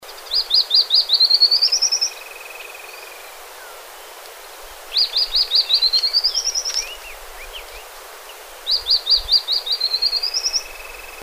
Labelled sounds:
Tropical Gnatcatcher (Polioptila plumbea)
- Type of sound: song
- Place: Trairi, Trairi, Ceara, Brazil
- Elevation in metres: 70
- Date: 2012-12-17 07:30
- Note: Lowcut at 250Hz and Normalized